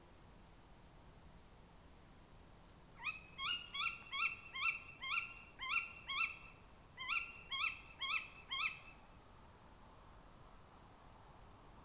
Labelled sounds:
Tawny Owl (Strix aluco)
- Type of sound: call
- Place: Great Britain (near Southill), Central Bedfordshire, England, United Kingdom
- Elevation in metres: 40
- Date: 2020-10-11 01:30